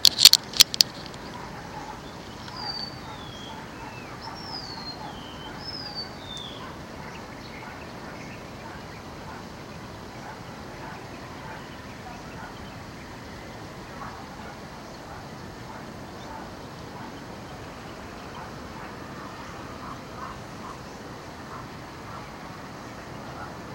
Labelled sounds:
Golden-bellied Gerygone (Gerygone sulphurea)
- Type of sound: song